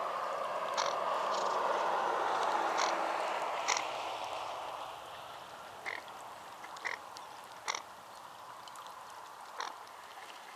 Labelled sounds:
Barrow's Goldeneye (Bucephala islandica)